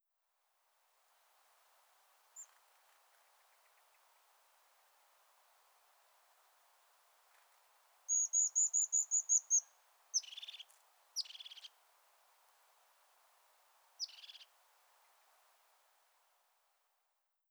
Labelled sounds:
European Crested Tit (Lophophanes cristatus)
- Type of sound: call
- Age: adult
- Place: Villablino (near Villaseca de Laciana), León, Castile and León, Spain
- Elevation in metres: 1300
- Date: 2023-01-10 09:30